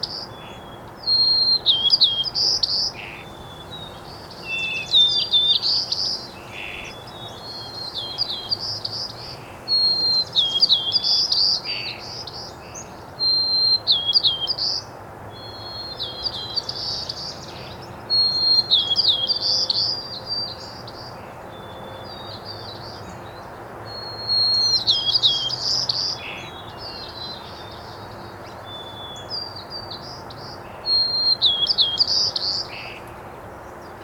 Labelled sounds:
White-crowned Sparrow (Zonotrichia leucophrys)
- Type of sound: song